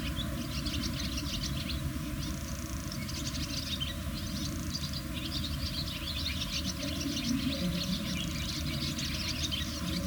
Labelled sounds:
Barn Swallow (Hirundo rustica)